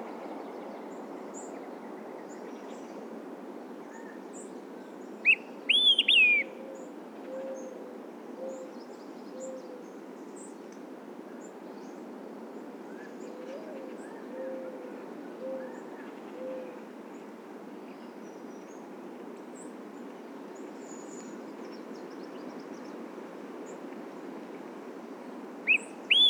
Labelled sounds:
Olive-sided Flycatcher (Contopus cooperi)
- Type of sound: song